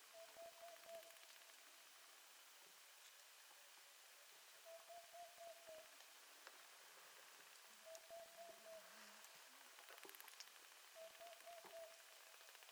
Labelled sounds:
Whiskered Screech Owl (Megascops trichopsis)
- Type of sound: song